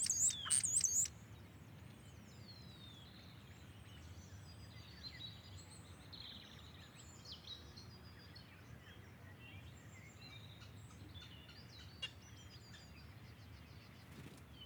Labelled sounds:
Common Starling (Sturnus vulgaris)
- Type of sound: song